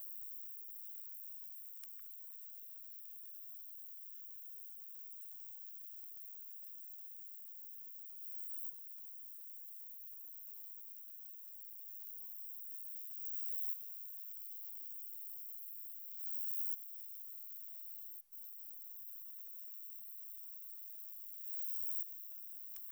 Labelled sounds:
Roesel’s Bush-cricket (Roeseliana roeselii)
- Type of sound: calling song
- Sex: male
- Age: adult
- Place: Grand Est, Vosges, Épinal, Plombières-les-Bains, France
- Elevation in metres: 526
- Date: 2022-07-24